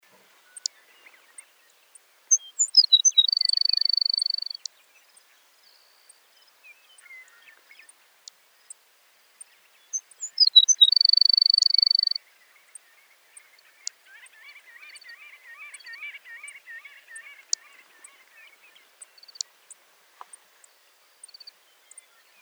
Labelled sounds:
Baird's Sparrow (Centronyx bairdii)
- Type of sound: song
- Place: Bowdoin National Wildlife Refuge, Phillips Co., Montana, United States
- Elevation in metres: 600
- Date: 2014-06-06 08:03
- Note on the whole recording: the call sounds like Savannah to me, but I am not sure intervals shortened twice